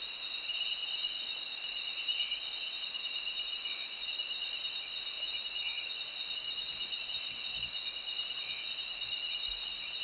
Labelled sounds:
Black-banded Owl (Strix huhula)
- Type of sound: call